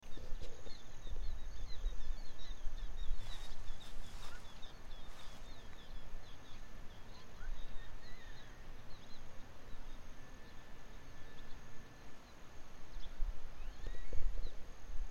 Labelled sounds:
Grey-banded Mannikin (Lonchura vana)
- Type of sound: call
- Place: Anggi, Pegunungan Arfak, Papua Barat, Indonesia
- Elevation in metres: 1900
- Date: 2018-11-23 11:17